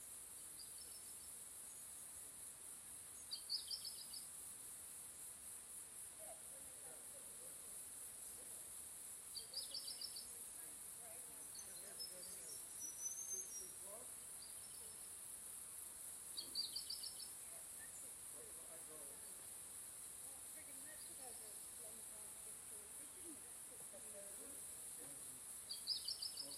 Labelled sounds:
Pink Robin (Petroica rodinogaster)
- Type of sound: song
- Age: adult
- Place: Strahan, West Coast Council, Tasmania, Australia
- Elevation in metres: 60
- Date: 2024-01-05 13:00
- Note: Two birds calling from rainforest beside the track